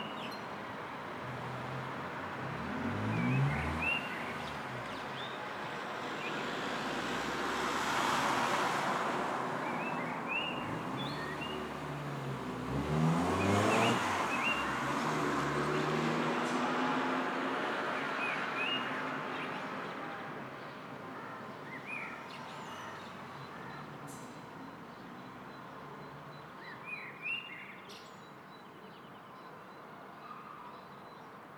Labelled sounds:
Common Blackbird (Turdus merula)
- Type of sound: song